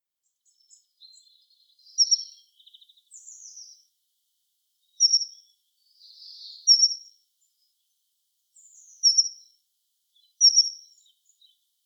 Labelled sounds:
Dunnock (Prunella modularis)
- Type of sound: call
- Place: Essen-Werden, Ruhrgebiet, Nordrhein-Westfalen, Germany
- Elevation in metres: 90
- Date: 2017-02-04 08:23